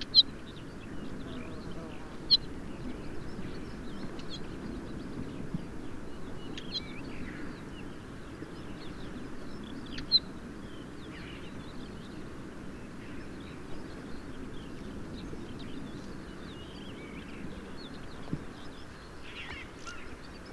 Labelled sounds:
Northern Wheatear (Oenanthe oenanthe)